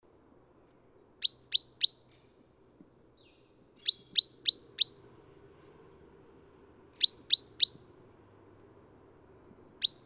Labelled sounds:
Great Tit (Parus major)
- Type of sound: call
- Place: L' Estany, Moianès, Catalunya, Spain
- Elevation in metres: 850
- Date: 2019-03-03 09:00